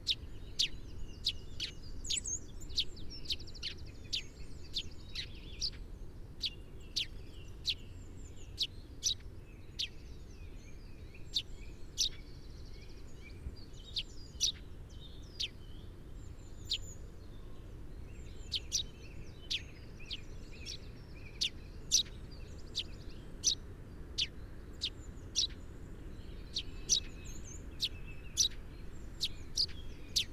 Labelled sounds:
Eurasian Tree Sparrow (Passer montanus)
- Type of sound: call